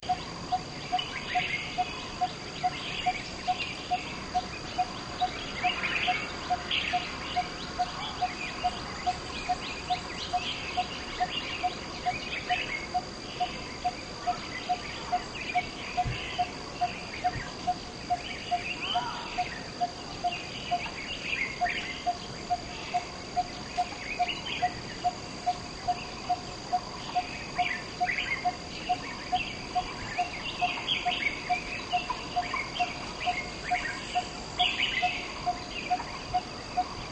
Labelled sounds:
Coppersmith Barbet (Psilopogon haemacephalus)
- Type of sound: song
- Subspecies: indicus
- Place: 西双版纳热带植物园热带雨林, Xi Shuang Ban Na Dai Zu Zi Zhi Zhou, Yunnan, China
- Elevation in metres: 600
- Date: 2024-02-06 17:56
- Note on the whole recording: bird singing at treecreast unseen this recording is mistakenly taken at the lowest quality of intake of my recorder, and so are most of my Yunnan recordings during the trip. Therefore though the bird is loud and close, B